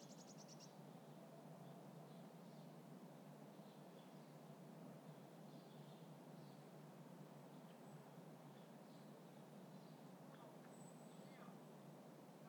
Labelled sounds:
Common Chaffinch (Fringilla coelebs)
- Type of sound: call